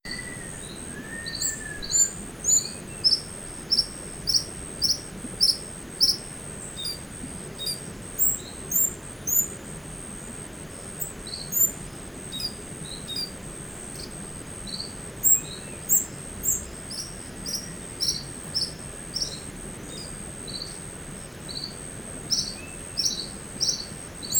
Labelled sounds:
Scaly-breasted Hummingbird (Phaeochroa cuvierii)
- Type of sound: song
- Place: Camino de Peñas Blancas, Torti, Panama
- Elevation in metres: 200
- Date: 2017-12-20 09:47
- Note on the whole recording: Singing from a branch about 5 m above me, in a tree by the side of a creek. His song has fourparts. I made no cuts in this recording, but did noise-reduce it (to minimize creek noise) and normalize it to -3 dB. Same bird as in XC397241